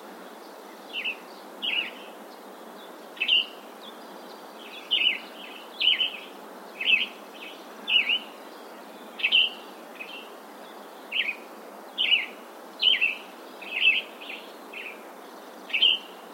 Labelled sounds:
Western Tanager (Piranga ludoviciana)
- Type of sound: dawn song